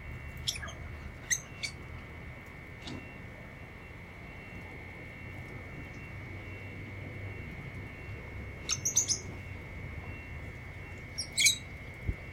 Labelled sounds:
Rosy-faced Lovebird (Agapornis roseicollis)
- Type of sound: call